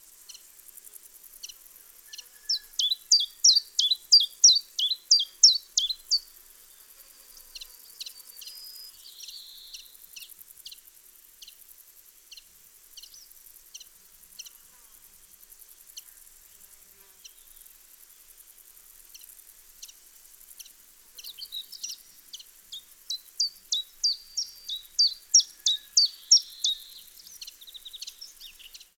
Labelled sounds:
Common Chiffchaff (Phylloscopus collybita)
- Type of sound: song